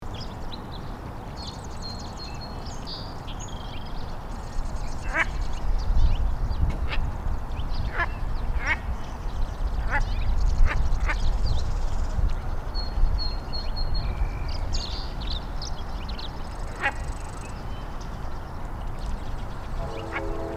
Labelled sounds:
White-faced Ibis (Plegadis chihi)
- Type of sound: call
- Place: Yolo Bypass Wildlife Area, Yolo County, CA, United States
- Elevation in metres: 0
- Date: 2015-03-08 12:00